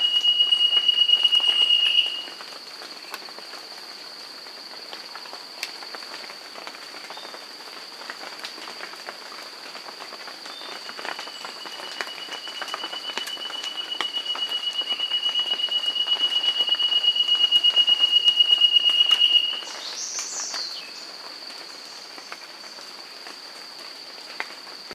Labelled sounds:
Spotted Jewel-babbler (Ptilorrhoa leucosticta)
- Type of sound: song